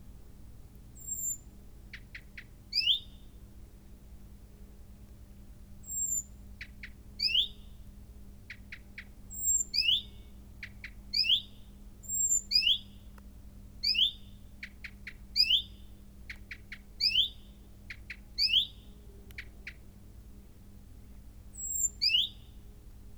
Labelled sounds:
Blyth's Reed Warbler (Acrocephalus dumetorum)